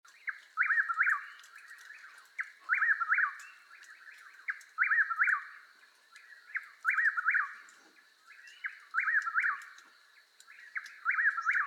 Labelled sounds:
Chuck-will's-widow (Antrostomus carolinensis)
- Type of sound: song
- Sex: male
- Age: adult
- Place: Osage Hills State Park, Osage County, Oklahoma, United States
- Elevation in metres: 260
- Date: 2023-05-08 04:51
- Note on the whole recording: not seen; interval shortened at 0:56, 1:38, when loudest; cleaner than prior recording, but still a little distant